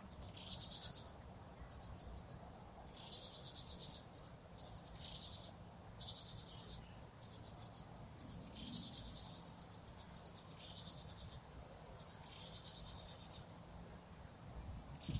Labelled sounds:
Vinous-throated Parrotbill (Sinosuthora webbiana)